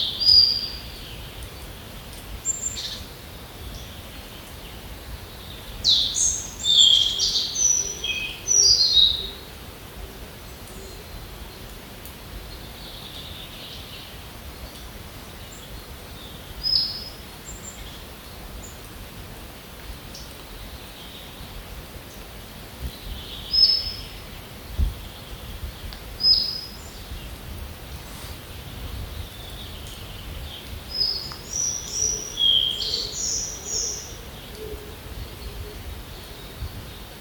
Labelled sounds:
Collared Flycatcher (Ficedula albicollis)
- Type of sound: song